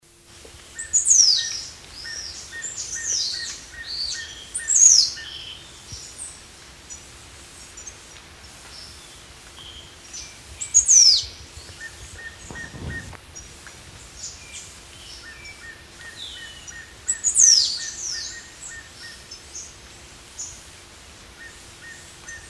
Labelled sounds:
Yellow-throated Tanager (Iridosornis analis)
- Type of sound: call
- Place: Morona-Santiago: w-slope Cord. de Cutucú, Ecuador
- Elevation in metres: 1800
- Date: 2002-08-21